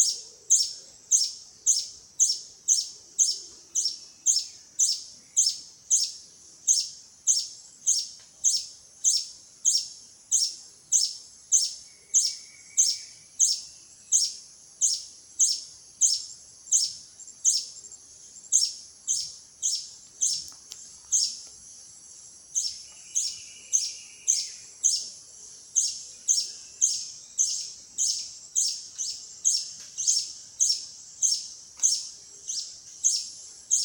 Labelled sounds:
Long-billed Hermit (Phaethornis longirostris)
- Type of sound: song